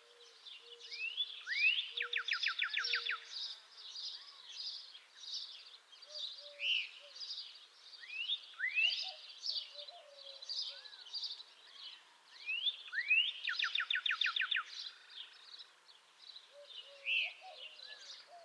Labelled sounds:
Pyrrhuloxia (Cardinalis sinuatus)
- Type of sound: song